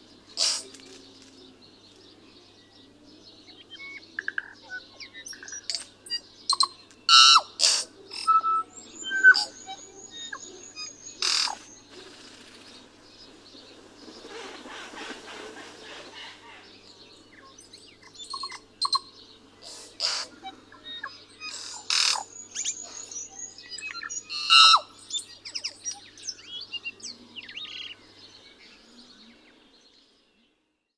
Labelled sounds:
Tui (Prosthemadera novaeseelandiae)
- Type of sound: song